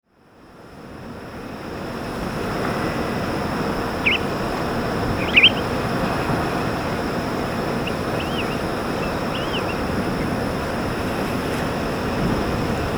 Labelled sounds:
Pacific Golden Plover (Pluvialis fulva)
- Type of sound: call
- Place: Tafuna, Tualauta, Western, United States
- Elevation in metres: 0
- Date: 2014-01-27 18:00
- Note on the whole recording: Small flocks on airfield prior to roosting- some noise disturbance from the ocean